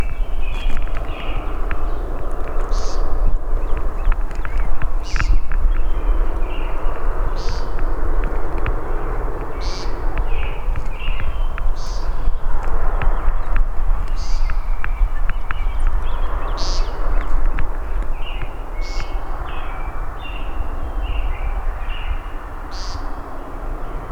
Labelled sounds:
American Woodcock (Scolopax minor)
- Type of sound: call, flight call
- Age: adult
- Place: Wells Township (near Bark River), Delta County, Michigan, United States
- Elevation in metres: 220
- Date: 2022-04-03 07:00
- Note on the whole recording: Unmodified recording made in predawn light (unable to see bird). Recording starts with more than 10 Peent calls, continues with the twittering of wings, and ends with the vocal Chip series. Temperature in low 30's F, gray dawn post rain, some snow still in patches on the ground, though yesterday it snowed